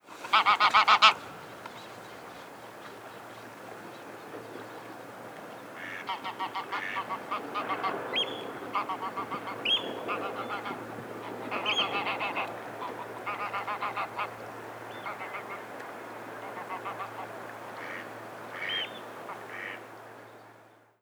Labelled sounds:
Greylag Goose (Anser anser)
- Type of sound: flight call
- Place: Kallvik, Helsinki, Uusimaa, Finland
- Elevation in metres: 0
- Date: 2023-04-29 07:33